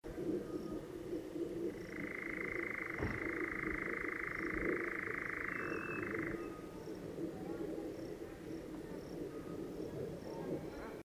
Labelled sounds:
European Nightjar (Caprimulgus europaeus)
- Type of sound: song
- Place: Otok Pag, Vlašići and environment, Croatia
- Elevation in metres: 10
- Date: 2022-05-27 20:34
- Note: Pine forest near Vlasici